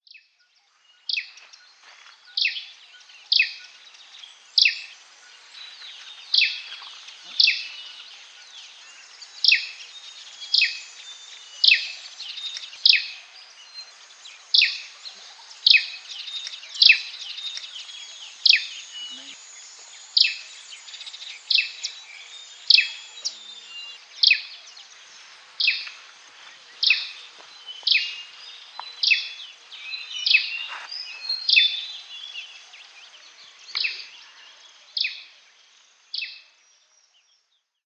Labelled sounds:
Northern Grey-headed Sparrow (Passer griseus)
- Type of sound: song
- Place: Kombo East, West Coast Region, Gambia
- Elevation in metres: 10
- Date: 2018-10-21 11:09